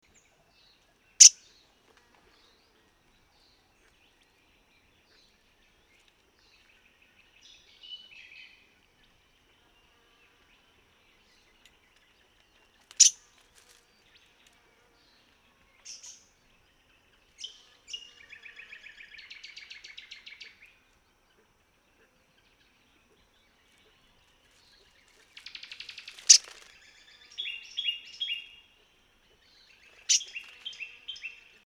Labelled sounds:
New Caledonian Thicketbird (Cincloramphus mariae)
- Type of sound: call
- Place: Nerin Road (RM 29) - high point, France
- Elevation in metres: 380
- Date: 2015-12-20 06:45
- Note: calls from one of the pair in XC311922, in response to playback